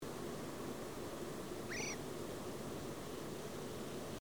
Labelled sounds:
Fieldfare (Turdus pilaris)
- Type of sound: call, flight call, nocturnal flight call
- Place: Driel, Overbetuwe, Gelderland, Netherlands
- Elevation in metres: 10
- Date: 2019-10-29 02:58